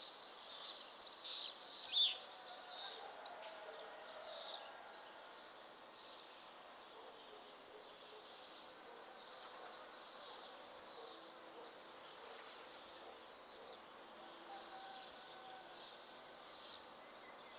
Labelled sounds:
Pallid Swift (Apus pallidus)
- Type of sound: khz